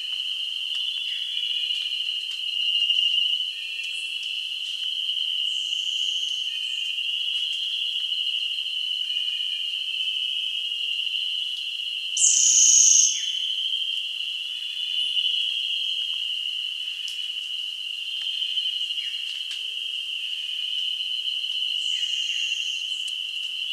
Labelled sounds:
Spotted Barbtail (Premnoplex brunnescens)
- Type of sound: song